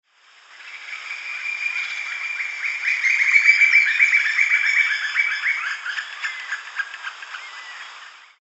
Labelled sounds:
Green-barred Woodpecker (Colaptes melanochloros)
- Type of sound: song
- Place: Saladillo, Buenos Aires, Argentina